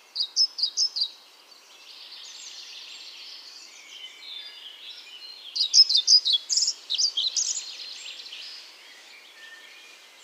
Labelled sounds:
European Pied Flycatcher (Ficedula hypoleuca)
- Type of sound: song